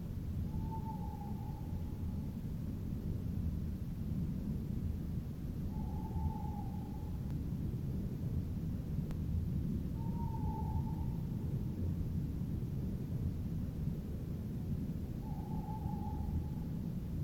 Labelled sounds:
Tawny Owl (Strix aluco)